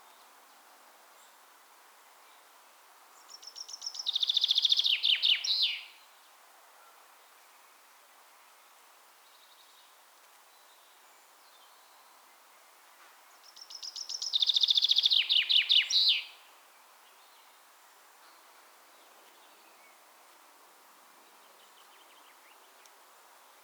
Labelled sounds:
Common Chaffinch (Fringilla coelebs)
- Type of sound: song